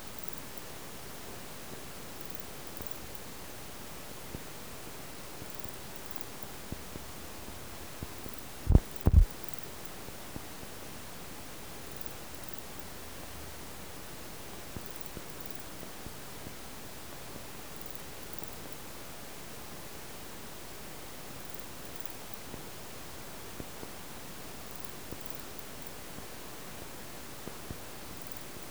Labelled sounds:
Alpine Saw Bush-cricket (Barbitistes obtusus)
- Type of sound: calling song